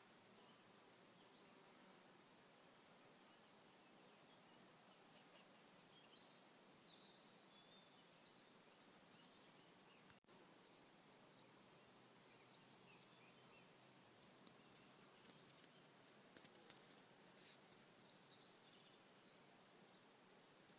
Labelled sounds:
Cirl Bunting (Emberiza cirlus)